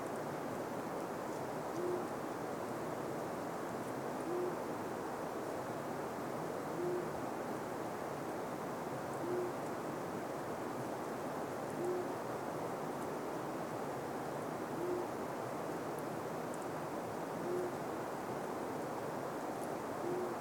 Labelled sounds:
Long-eared Owl (Asio otus)
- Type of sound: song